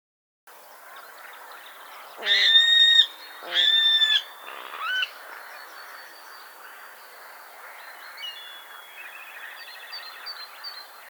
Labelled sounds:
Water Rail (Rallus aquaticus)
- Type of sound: call, pig like call ("Schweineruf")
- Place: near Finning, Landsberg/Lech, Oberbayern, Bayern, Germany
- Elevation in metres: 650
- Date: 2017-06-14 05:49
- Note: sits in a silting up pond, calls in long intervals (about 20 min.)